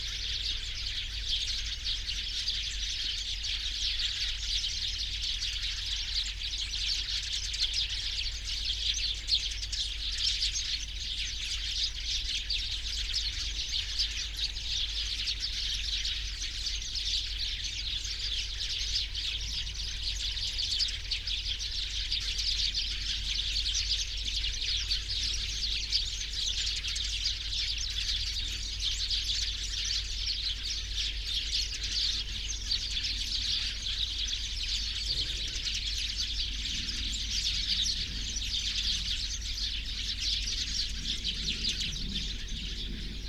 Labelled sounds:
Eurasian Tree Sparrow (Passer montanus)
- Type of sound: call
- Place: Ryedale District (near West Lutton), North Yorkshire, England, United Kingdom
- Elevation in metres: 90
- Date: 2014-01-16 09:04